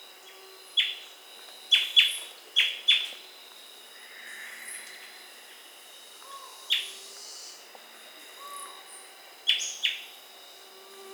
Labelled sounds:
Black-hooded Thrush (Turdus olivater)
- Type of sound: call
- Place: El Dorado Lodge, Santa Marta, Magdalena, Colombia
- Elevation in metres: 1900
- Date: 2020-01-17 17:30